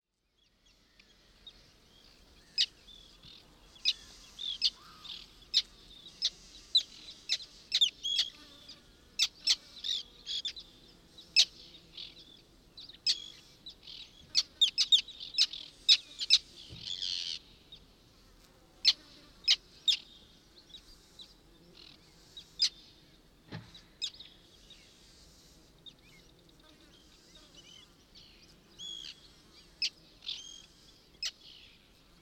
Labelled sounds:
Arctic Tern (Sterna paradisaea)
- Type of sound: alarm call, begging call, call, flight call
- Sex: female, male
- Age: adult, juvenile
- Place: Hällögern; Västerbotten, Sweden
- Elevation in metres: 0
- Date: 2022-07-10 19:30